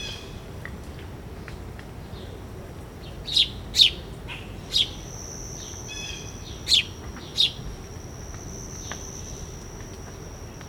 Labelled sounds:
House Sparrow (Passer domesticus)